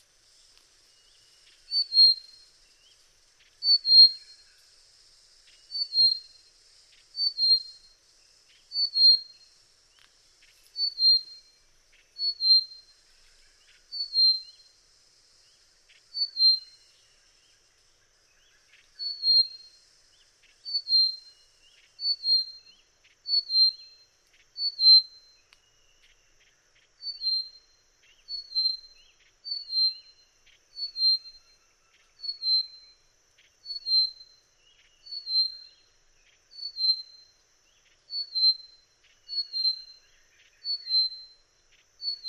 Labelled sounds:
Jameson's Wattle-eye (Platysteira jamesoni)
- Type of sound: song